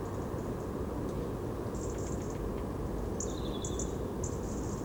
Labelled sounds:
Ring Ouzel (Turdus torquatus)
- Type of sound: call, flight call
- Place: Chesterton, Cambridge, United Kingdom
- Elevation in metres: 10
- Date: 2022-09-30 06:00